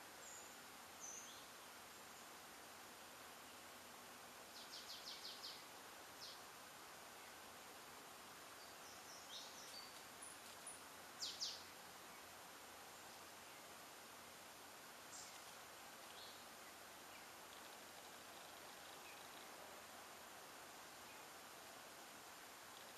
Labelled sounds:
Marsh Tit (Poecile palustris)
- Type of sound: call
- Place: Saint-André-des-Eaux, Côtes-d'Armor, Bretagne, France
- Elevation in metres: 20
- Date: 2018-08-06 08:30
- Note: Near the "Betineuc" lake. Lake vegetation (willows, ash...)